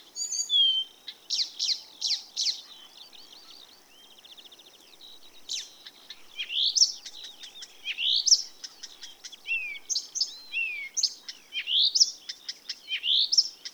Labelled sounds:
Blyth's Reed Warbler (Acrocephalus dumetorum)